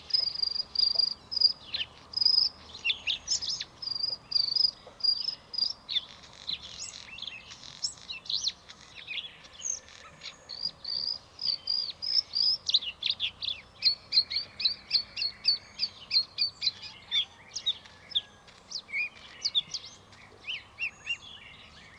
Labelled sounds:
Bluethroat (Luscinia svecica)
- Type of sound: song, subsong
- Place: ميسور, Province de Boulemane, Fès-Meknès, Morocco
- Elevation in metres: 850
- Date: 2019-03-31 09:00